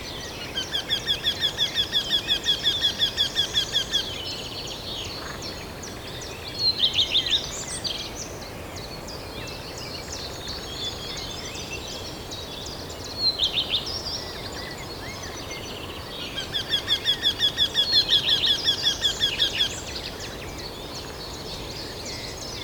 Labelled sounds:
Eurasian Wryneck (Jynx torquilla)
- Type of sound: song